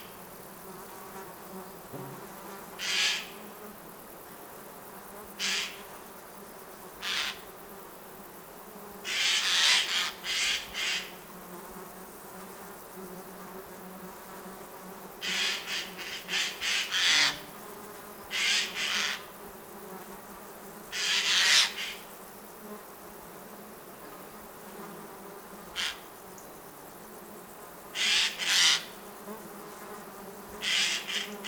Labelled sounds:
Eurasian Jay (Garrulus glandarius)
- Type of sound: call